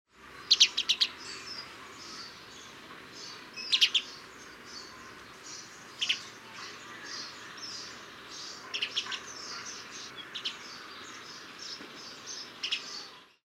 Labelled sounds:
House Sparrow (Passer domesticus)
- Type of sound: call
- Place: Nuwara Eliya area, Sri Lanka
- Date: 2016-03-23 11:30